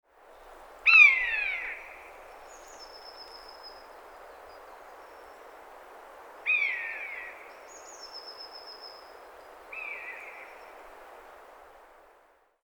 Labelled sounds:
Common Buzzard (Buteo buteo)
- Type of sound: flight call
- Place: Gmina Iłowo-Osada (near Iłowo-Osada), działdowski, warmińsko-mazurskie, Poland
- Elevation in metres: 150
- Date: 2016-03-27 12:00